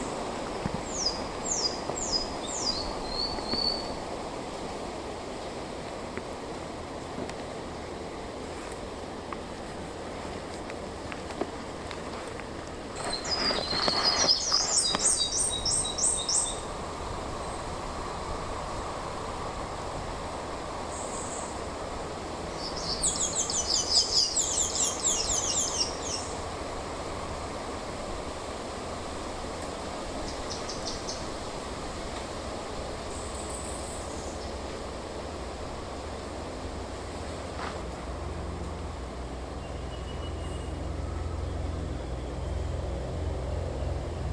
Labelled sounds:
Rodrigues Fody (Foudia flavicans)
- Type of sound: call
- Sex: male
- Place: Solitude, Rodrigues I, Mauritius
- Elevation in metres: 180
- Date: 2011-11-30 15:00
- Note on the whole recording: Very like some calls of Ploceus weavers, plus the usual Fody chip notes